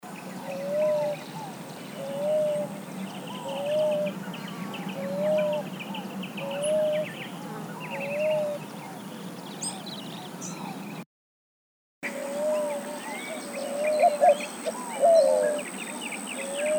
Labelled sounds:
Common Ground Dove (Columbina passerina)
- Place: Choluteca, Choluteca, Departamento de Choluteca, Honduras
- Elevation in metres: 60
- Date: 2021-01-16 07:00